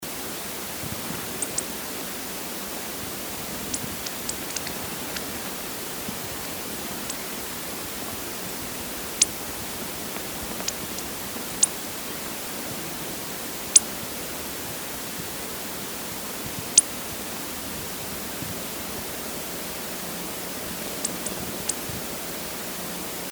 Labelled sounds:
Black-hooded Sierra Finch (Phrygilus atriceps)
- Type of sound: flight call
- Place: Salta: Salar de Rincón, Argentina
- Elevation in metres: 3740
- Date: 2007-04-20
- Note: bushes at edge of salt lake